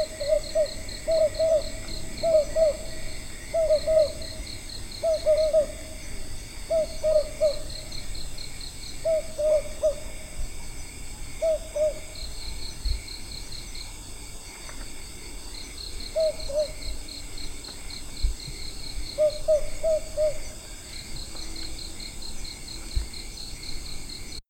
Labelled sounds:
Timor Boobook (Ninox fusca)
- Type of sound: song